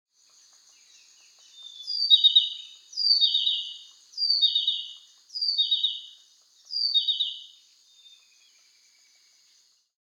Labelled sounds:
White-breasted Wood Wren (Henicorhina leucosticta)
- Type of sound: song
- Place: Brownsberg, Brokopondo, Suriname
- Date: 2014-03-19 08:30